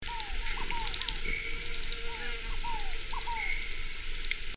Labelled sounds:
Glittering-throated Emerald (Chionomesa fimbriata)
- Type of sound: canto
- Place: Área 8 - Consultoria Terracal, Guadalupe-PI, Piauí, Brazil
- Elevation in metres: 140
- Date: 2015-03-20 06:40
- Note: remarks:Briga; habitat:Cerrado/Caatinga; recorder:Sony PCM-M10; microphone:Sennheiser ME-066; volume setting:5.; weather:Nublado